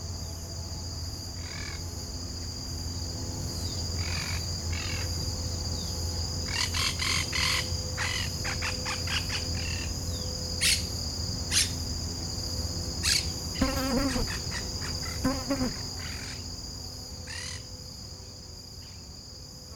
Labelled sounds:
Monk Parakeet (Myiopsitta monachus)
- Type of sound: flight call, song
- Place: Victoria, Entre Ríos, Argentina
- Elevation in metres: 10
- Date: 2021-04-15 11:00